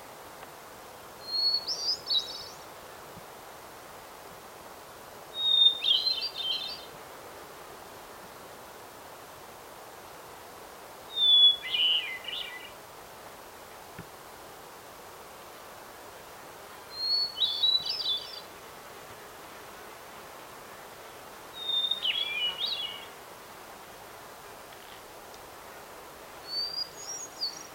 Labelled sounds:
Hermit Thrush (Catharus guttatus)
- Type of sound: song
- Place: Piegan Pass Trail, GNP, Glacier County, Montana, United States
- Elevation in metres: 2200
- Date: 2017-07-09 12:59